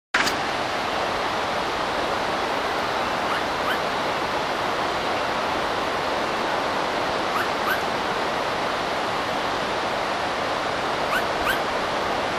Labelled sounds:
Blackish Tapaculo (Scytalopus latrans)
- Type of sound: song
- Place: Baños de Agua Santa, Cantón Baños, Tungurahua, Ecuador
- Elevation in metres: 2401
- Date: 2016-04-25 15:59
- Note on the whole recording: uneven chirps, throughout the entire recording. 4/25.3:59pm.lowpoint